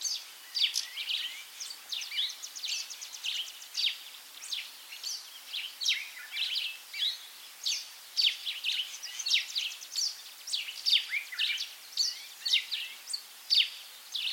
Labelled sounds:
Kenya Sparrow (Passer rufocinctus)
- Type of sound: song
- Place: Lake Elementaita, Kenya
- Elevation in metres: 1800
- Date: 2011-11-23 07:00
- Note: Recorded near the shore of Lake Elementaita, James Bradley solved the ID on this recording!